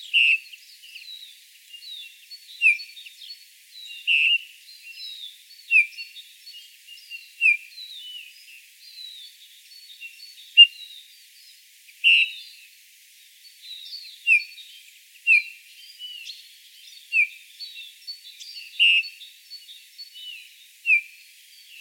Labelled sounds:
Eurasian Bullfinch (Pyrrhula pyrrhula)